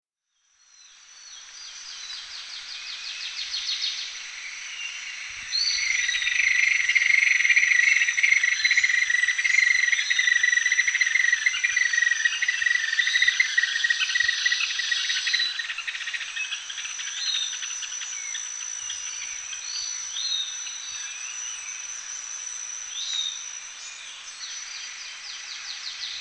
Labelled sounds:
Plain-brown Woodcreeper (Dendrocincla fuliginosa)
- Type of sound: rattle
- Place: RNA El Paujil, Santander, Colombia
- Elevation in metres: 310
- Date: 2011-02-03 06:00